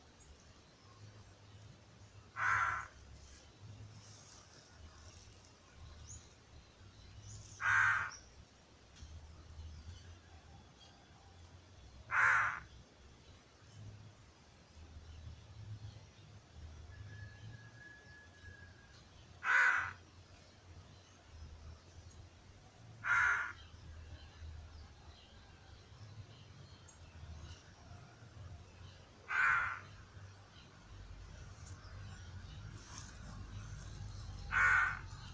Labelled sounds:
Barred Antshrike (Thamnophilus doliatus)
- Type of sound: call
- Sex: male
- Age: adult
- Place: El Valle de Antón, Coclé Province, Panama
- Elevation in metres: 600
- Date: 2021-01-10 09:23